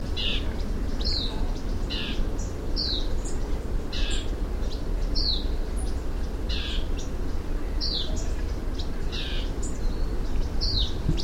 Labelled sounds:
House Wren (Troglodytes aedon)
- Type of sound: call
- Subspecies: brunneicollis
- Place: Mx, Distrito Federal, Lomas de Bezares, Calle Colina, Mexico
- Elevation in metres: 2400
- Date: 2015-11-11 11:00